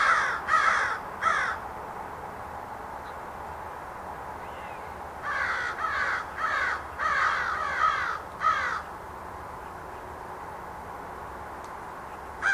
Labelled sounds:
American Crow (Corvus brachyrhynchos)
- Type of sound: call